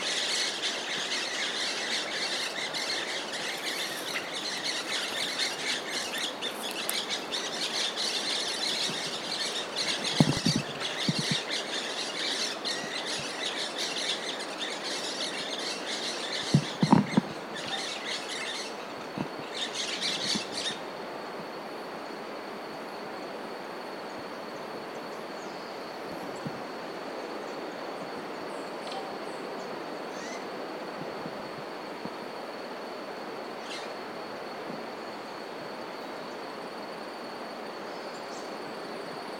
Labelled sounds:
White-breasted Parakeet (Pyrrhura albipectus)